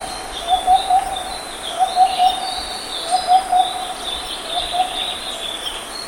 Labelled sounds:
Brown-throated Barbet (Psilopogon corvinus)
- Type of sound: song
- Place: Gunung Halimun NP, West Java, Indonesia
- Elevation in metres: 1300
- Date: 2014-09-28 09:30